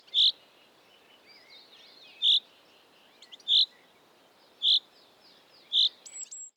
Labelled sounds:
Common Chaffinch (Fringilla coelebs)
- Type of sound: call
- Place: Palupõhja, Puhja Parish, Tartu maakond, Estonia
- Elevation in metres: 40
- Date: 2023-05-28 08:30
- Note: Hryyt-call. Hpf